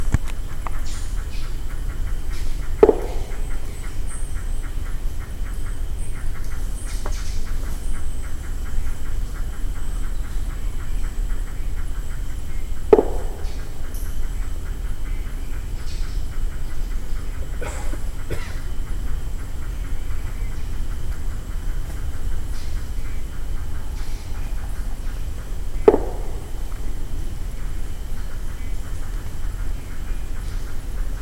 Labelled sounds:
Red-necked Woodpecker (Campephilus rubricollis)
- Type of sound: drumming
- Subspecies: olallae
- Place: Barcarena, Barcarena, Pará, Brazil
- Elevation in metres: 40
- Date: 2015-06-15 11:00